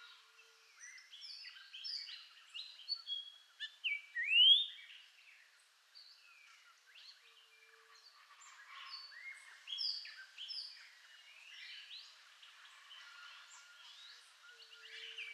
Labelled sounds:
Cinnamon-bellied Saltator (Saltator grandis)